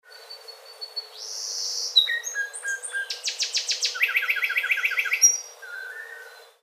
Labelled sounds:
Banded Wren (Thryophilus pleurostictus)
- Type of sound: song
- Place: Bosque de Cinquera, El Salvador
- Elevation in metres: 400
- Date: 2017-06-12 10:00